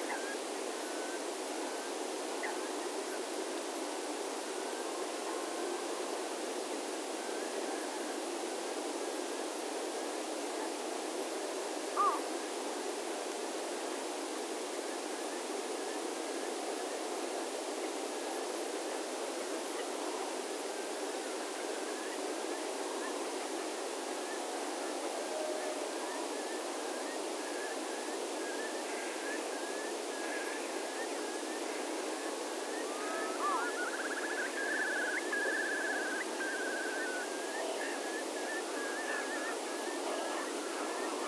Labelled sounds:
Eurasian Bittern (Botaurus stellaris)
- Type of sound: nocturnal flight call